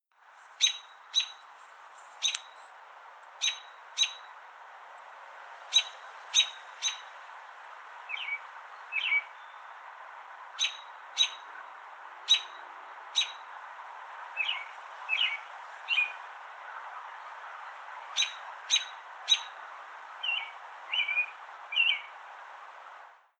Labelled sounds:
American Robin (Turdus migratorius)
- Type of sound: call
- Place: Maple Ridge, Metro Vancouver, British Columbia, Canada
- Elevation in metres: 50
- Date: 2022-04-16 20:00